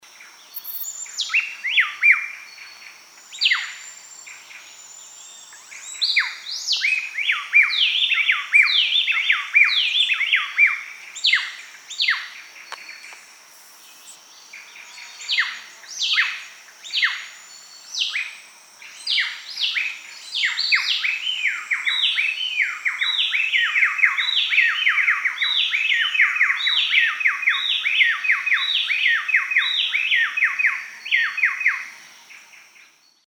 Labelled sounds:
Moustached Wren (Pheugopedius genibarbis)
- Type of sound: duet, song
- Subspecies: genibarbis
- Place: Brazil Mata do Crasto, Município de Santa Luzia do Itanhy, Sergipe, Brazil
- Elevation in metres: 10
- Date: 2001-11-10 06:17